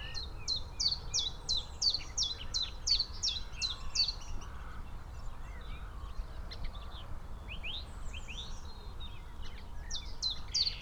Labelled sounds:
Common Chiffchaff (Phylloscopus collybita)
- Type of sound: song